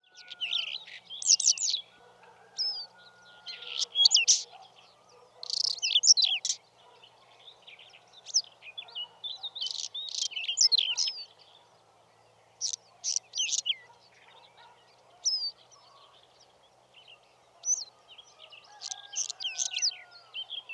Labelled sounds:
Whinchat (Saxicola rubetra)
- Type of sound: song
- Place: Valley of daffodis, Kireshi, Zakarpattia Oblast, Ukraine
- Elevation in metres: 170
- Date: 2023-04-28 09:25